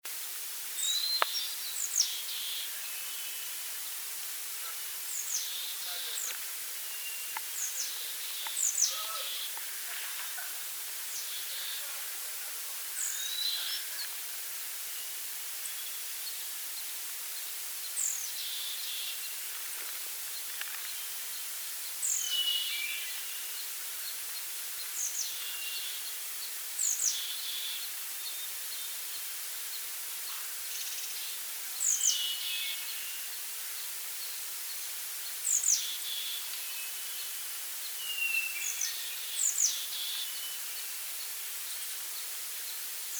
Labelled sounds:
Mexican Chickadee (Poecile sclateri)
- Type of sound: call
- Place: Rustler Park, Chiricahua Mountains, Cochise County, Arizona, United States
- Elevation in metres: 2600
- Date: 1990-07-07
- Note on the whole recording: Natural calls from a pair in ponderosa pine-fir forest